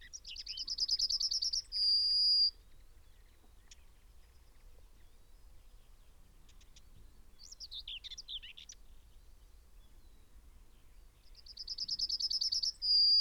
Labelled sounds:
Yellowhammer (Emberiza citrinella)
- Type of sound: song